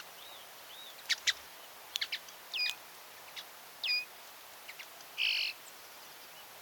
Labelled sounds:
Common Linnet (Linaria cannabina)
- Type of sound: call
- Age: adult
- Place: Valle del Guadiato (near Villaviciosa de Córdoba), Córdoba, Andalucía, Spain
- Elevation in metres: 320
- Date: 2023-12-20
- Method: in the hand